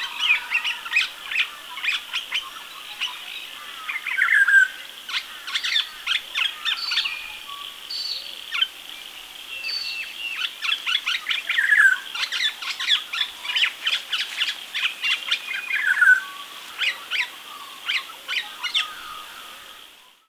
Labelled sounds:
Olive-backed Oriole (Oriolus sagittatus)